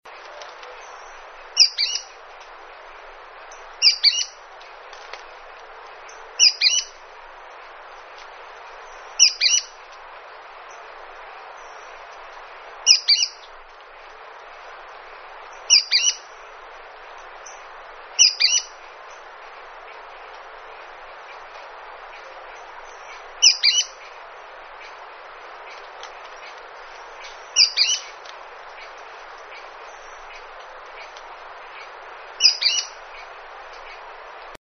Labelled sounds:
Sooty-fronted Spinetail (Synallaxis frontalis)
- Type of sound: song
- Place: Frecheirinha, Brazil
- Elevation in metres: 850
- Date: 2013-05-19 10:00